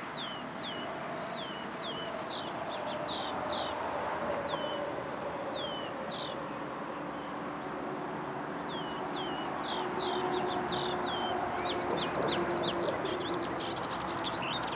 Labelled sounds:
Melodious Warbler (Hippolais polyglotta)
- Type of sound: song